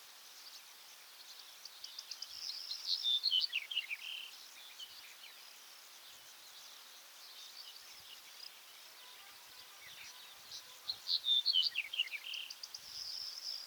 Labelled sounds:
Black-headed Bunting (Emberiza melanocephala)
- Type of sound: song